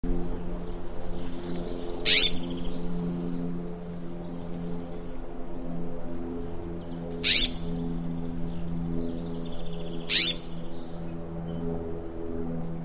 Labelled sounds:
California Scrub Jay (Aphelocoma californica)
- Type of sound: call
- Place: Putah Creek Riparian Area, Davis, Yolo Cty, California, United States
- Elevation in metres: 22
- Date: 2012-06-23 12:53
- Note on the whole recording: solitary bird calling repetitously, monotonously near creek